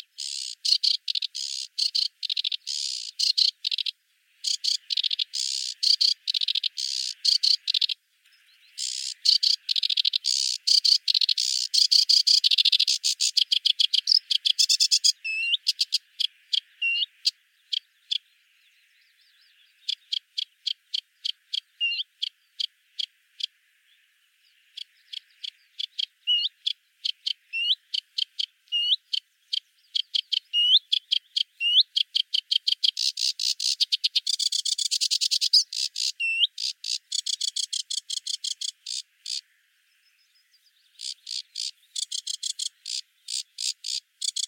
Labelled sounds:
Sedge Warbler (Acrocephalus schoenobaenus)
- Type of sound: song